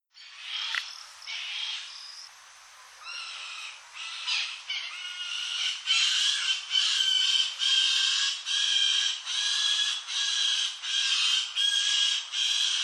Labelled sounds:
Yellow-headed Caracara (Milvago chimachima)
- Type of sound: alarm call
- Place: Estufa 2, Ubatuba, São Paulo, Brazil
- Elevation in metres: 10
- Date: 2016-06-05 13:09
- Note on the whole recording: Três indivíduos em combate , possivelmente por acasalamento . Havia 1 que apenas observava sobre as árvores e os outros 2 brigavam e gritavam muito , provavelmente dois machos brigando pela fêmea . Na briga não havia nada muito violento , pois eles apenas investiam contra o outro em último caso , a briga foi muito mais "medida pelo grito" . Ouve-se os gritos típicos de situações de briga e estresse . Área de floresta alta de restinga pantanosa